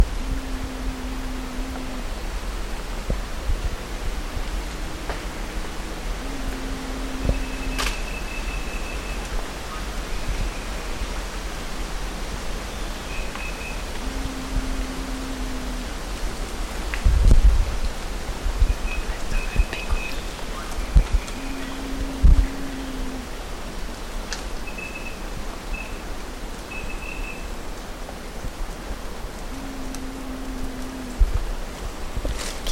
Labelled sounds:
Banded Ground Cuckoo (Neomorphus radiolosus)
- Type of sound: song
- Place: Un Poco del Choco, Pichincha, Ecuador
- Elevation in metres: 1700
- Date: 2014-11-26 11:00
- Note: Some camera shoots (sounds)